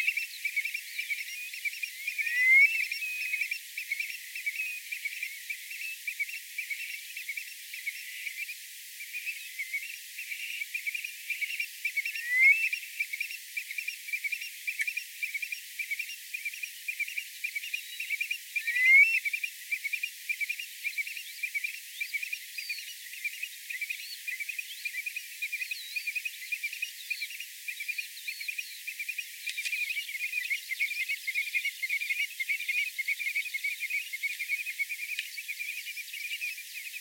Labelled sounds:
Eurasian Stone-curlew (Burhinus oedicnemus)